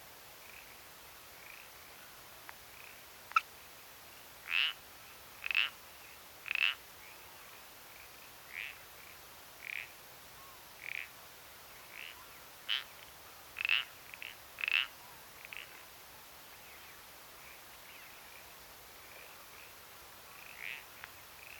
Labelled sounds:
Iberian parsley frog (Pelodytes ibericus)
- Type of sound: advertisement call